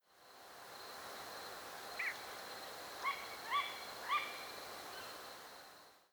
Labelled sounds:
Little Bittern (Ixobrychus minutus)
- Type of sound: nocturnal flight call
- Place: Tarnos, Landes, Nouvelle-Aquitaine, France
- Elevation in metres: 40
- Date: 2021-05-17 22:42